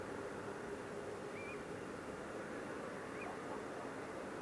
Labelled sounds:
Common Ringed Plover (Charadrius hiaticula)
- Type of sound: nocturnal flight call
- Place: Plaça Vila VNG - Catalunya, Spain
- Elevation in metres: 20
- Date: 2022-04-30 02:41